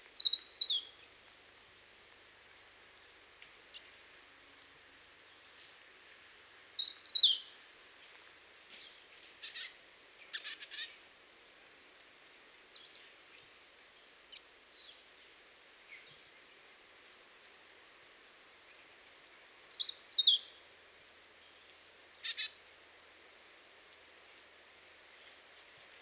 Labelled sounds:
Hume's Leaf Warbler (Phylloscopus humei)
- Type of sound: song
- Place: Tosontsengel, Zavkhan, Mongolia
- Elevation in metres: 2100
- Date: 2022-09-07 14:00